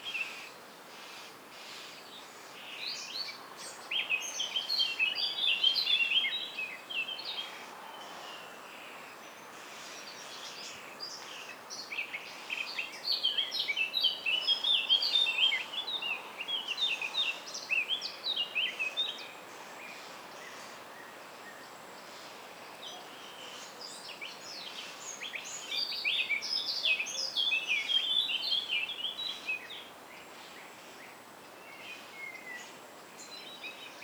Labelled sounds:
Eurasian Blackcap (Sylvia atricapilla)
- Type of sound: song